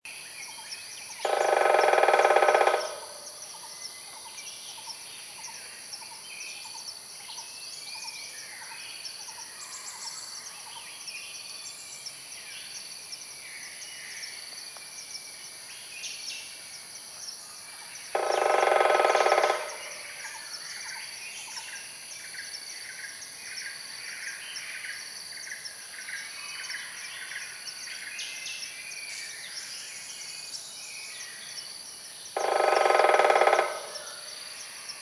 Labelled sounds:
Pale-headed Woodpecker (Gecinulus grantia)
- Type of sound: drumming
- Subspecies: indochinensis
- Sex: male
- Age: adult
- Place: Cát Tiên National Park, Tân Phú, Dong Nai, Vietnam
- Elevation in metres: 130
- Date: 2023-03-23 07:00
- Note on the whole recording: Same as XC799441 & XC799442